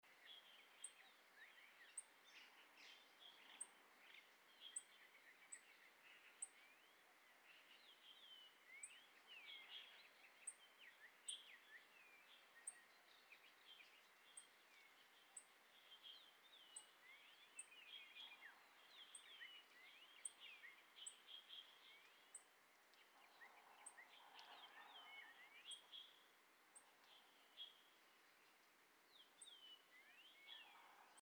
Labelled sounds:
Tristram's Bunting (Emberiza tristrami)
- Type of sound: call
- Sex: female
- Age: adult
- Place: Luojing Water Conservation Forest, Shanghai, China
- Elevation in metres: 0
- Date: 2020-05-16 08:46